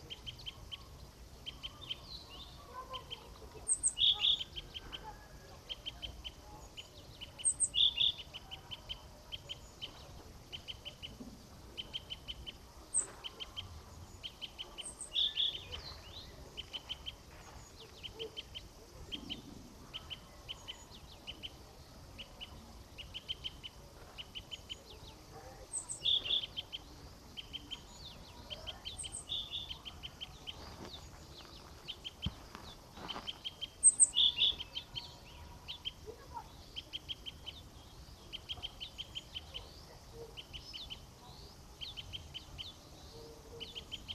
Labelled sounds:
Red Crossbill (Loxia curvirostra)
- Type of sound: call